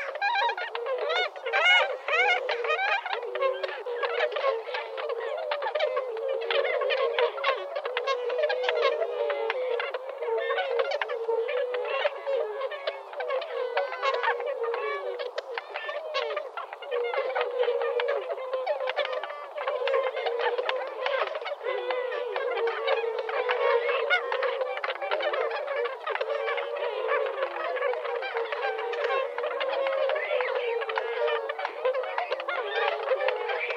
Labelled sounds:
Tundra Swan (Cygnus columbianus)
- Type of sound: call